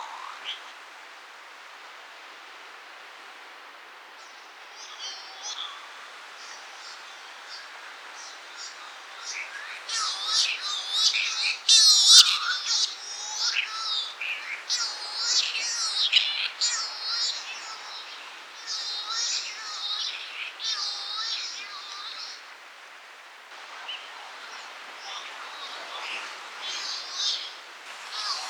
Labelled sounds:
Scopoli's Shearwater (Calonectris diomedea)